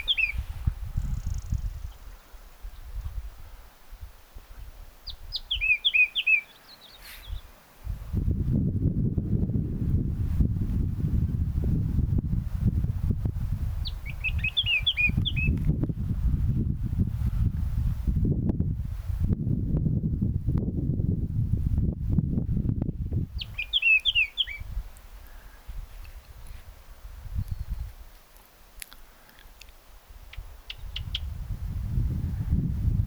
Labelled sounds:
Layard's Warbler (Curruca layardi)
- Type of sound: call